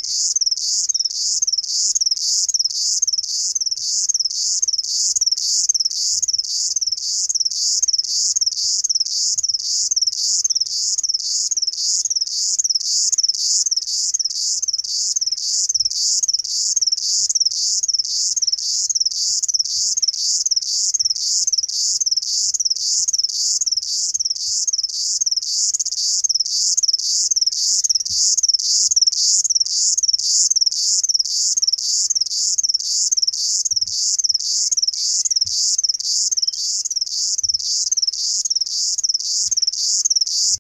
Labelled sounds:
River Warbler (Locustella fluviatilis)
- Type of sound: song